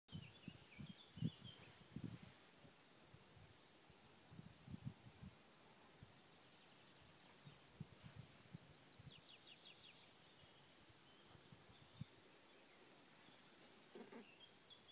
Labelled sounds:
Tree Pipit (Anthus trivialis)
- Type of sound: song
- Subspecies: trivialis
- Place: PP Březinka, Náchod District, Hradec Králové Region, Czech Republic
- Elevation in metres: 460
- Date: 2016-05-21 15:30